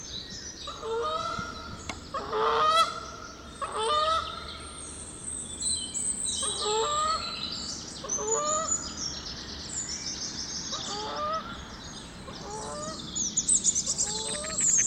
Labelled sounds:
Canada Goose (Branta canadensis)
- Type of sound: flight call
- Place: Raizeux, Yvelines, Île-de-France, France
- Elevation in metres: 130
- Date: 2020-02-21 08:30